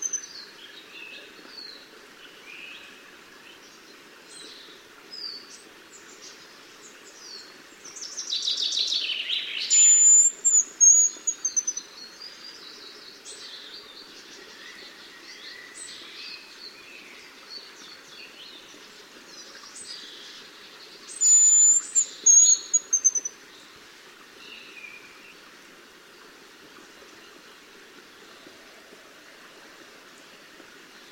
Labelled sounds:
Hazel Grouse (Tetrastes bonasia)
- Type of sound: song